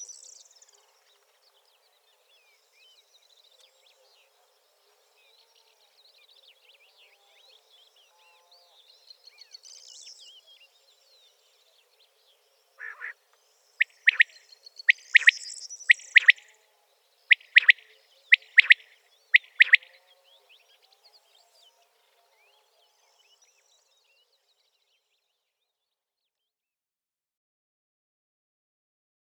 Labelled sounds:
Common Quail (Coturnix coturnix)
- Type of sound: song